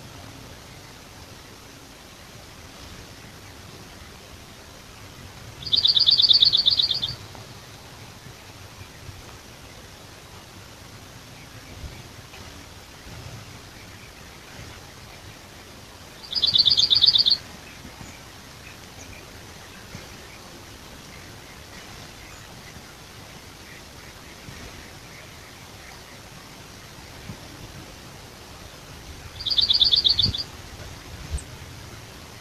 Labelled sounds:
Cirl Bunting (Emberiza cirlus)